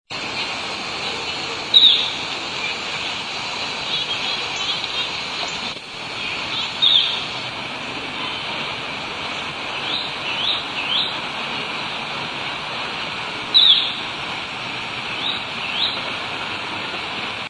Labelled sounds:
Northern Flicker (Colaptes auratus)
- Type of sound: call
- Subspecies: luteus
- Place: High Park, Toronto, Toronto Division, Ontario, Canada
- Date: 2006-08-17